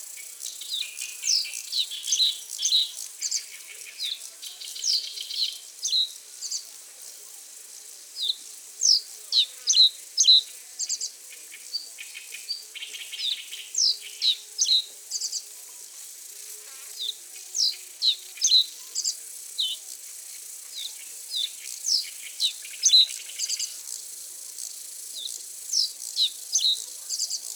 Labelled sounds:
Common Reed Bunting (Emberiza schoeniclus)
- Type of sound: song